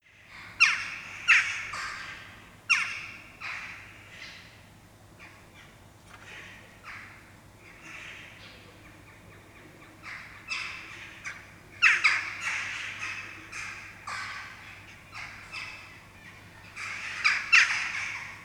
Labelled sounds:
Western Jackdaw (Coloeus monedula)
- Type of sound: call
- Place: Cordes-sur-Ciel, Tarn, Occitanie, France
- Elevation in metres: 280
- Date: 2020-11-15 08:00